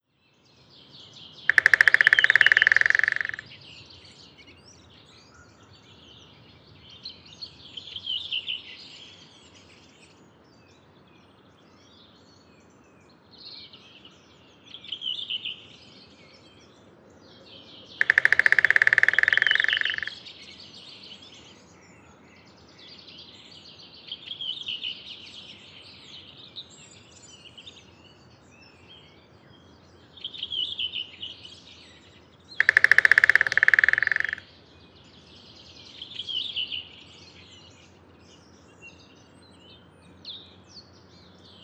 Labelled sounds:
White-backed Woodpecker (Dendrocopos leucotos)
- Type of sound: drumming
- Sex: male
- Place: Umeå stad, Västerbottens län, Sweden
- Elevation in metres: 10
- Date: 2018-04-26 06:00
- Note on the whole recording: Revised edit of XC412431. Undisclosed locality